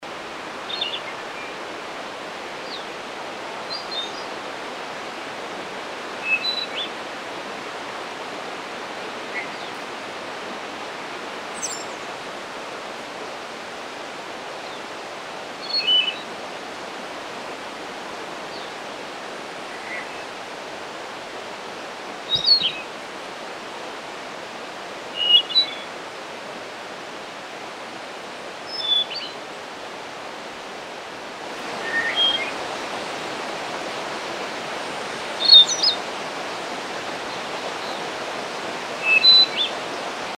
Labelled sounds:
Ruddy-capped Nightingale-Thrush (Catharus frantzii)
- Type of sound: song
- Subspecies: frantzii
- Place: Sevegre Lodge, San Gerardo de Dota, Costa Rica
- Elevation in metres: 1200
- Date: 2012-06-30
- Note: next to the river at the entrance